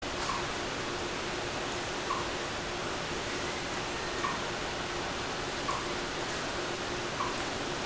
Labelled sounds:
Taiwan Barbet (Psilopogon nuchalis)
- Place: 02, National Taiwan University, Taipei City, Taiwan
- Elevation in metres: 15
- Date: 2011-03-28 10:42